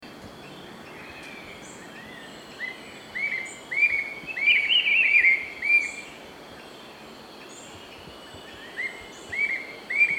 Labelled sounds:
Bright-rumped Attila (Attila spadiceus)
- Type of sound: song
- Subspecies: spadiceus
- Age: adult
- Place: Parauapebas, Para, Brazil
- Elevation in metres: 440
- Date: 2020-10-09 06:30